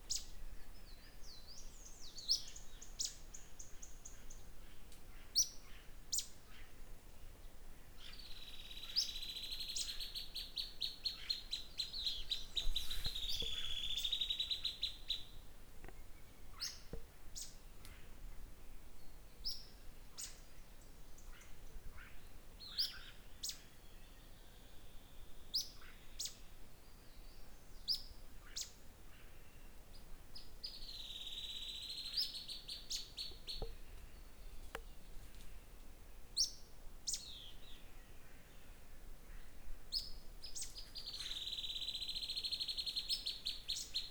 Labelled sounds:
Lesser Woodcreeper (Xiphorhynchus fuscus)